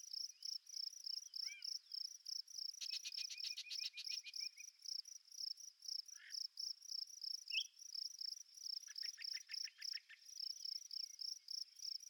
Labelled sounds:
Yellow-breasted Chat (Icteria virens)
- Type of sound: song